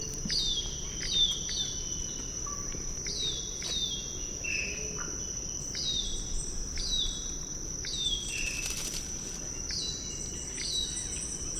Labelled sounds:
White-necked Myna (Streptocitta albicollis)
- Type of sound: call
- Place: Toraut, Sulawesi, Indonesia
- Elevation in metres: 240
- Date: 2017-08-02 08:30